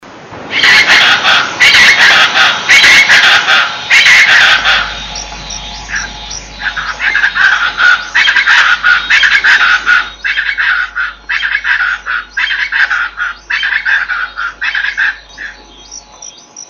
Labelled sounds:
Chaco Chachalaca (Ortalis canicollis)
- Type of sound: song
- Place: Palmar Largo, Formosa, Argentina
- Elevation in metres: 200
- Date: 2007-01-26 09:30
- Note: two groups